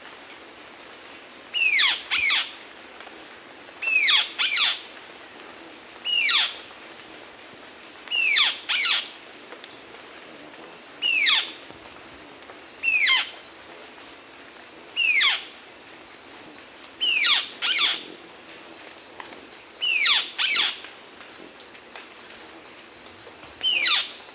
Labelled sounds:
East Amazonian Fire-eye (Pyriglena leuconota)